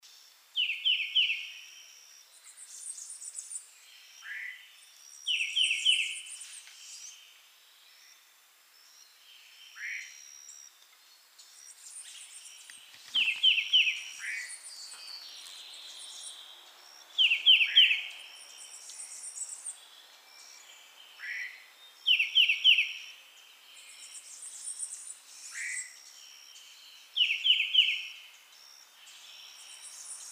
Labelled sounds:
Green Shrike-Vireo (Vireolanius pulchellus)
- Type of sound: song
- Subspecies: ramosi
- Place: Reserva de la Biosfera Selva el Ocote, Chiapas, Mexico
- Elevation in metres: 800
- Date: 2015-03-20 10:02
- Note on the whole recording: third recording of this individual (second is XC335867, not RPB)